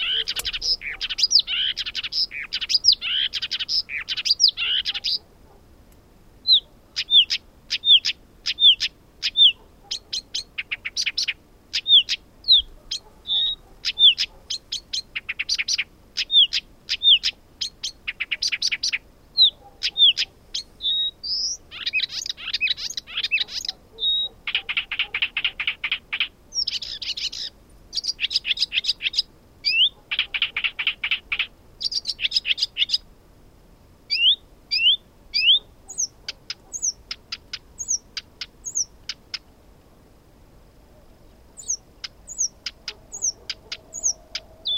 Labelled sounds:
Blyth's Reed Warbler (Acrocephalus dumetorum)
- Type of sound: song